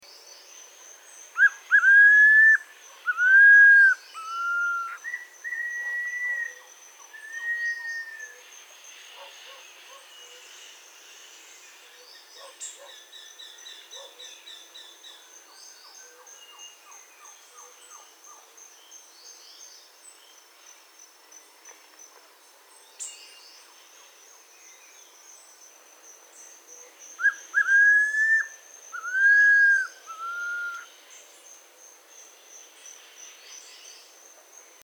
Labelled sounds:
Western Striolated Puffbird (Nystalus obamai)
- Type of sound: song
- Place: Morro de Calzada, San Martin, Peru
- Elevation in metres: 1200
- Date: 2009-12-21 08:00